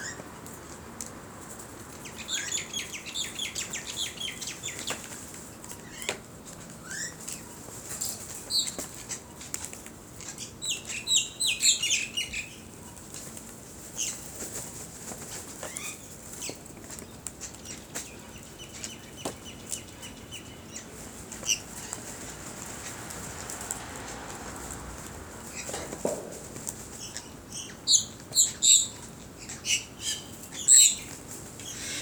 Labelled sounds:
Common Myna (Acridotheres tristis)
- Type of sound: song